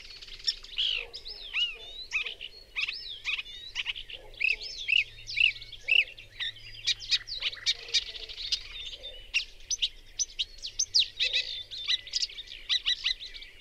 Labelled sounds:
Marsh Warbler (Acrocephalus palustris)
- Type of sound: song